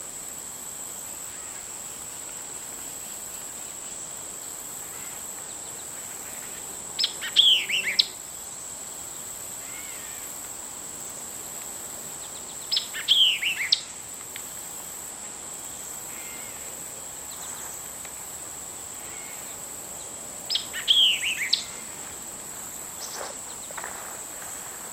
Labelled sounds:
White-eyed Vireo (Vireo griseus)
- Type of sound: song